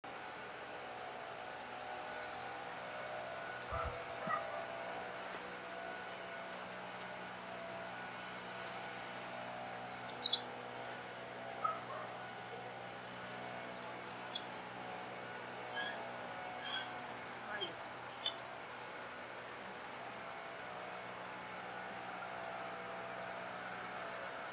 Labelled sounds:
Araucaria Tit-Spinetail (Leptasthenura setaria)
- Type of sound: song
- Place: Pousada Caminhos do Caracol, Canela, Rio Grande do Sul, Brazil
- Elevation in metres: 700
- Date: 2018-03-07 09:20